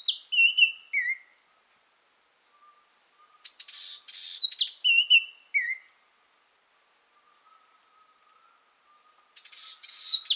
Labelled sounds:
Fawn-breasted Wren (Cantorchilus guarayanus)
- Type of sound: subsong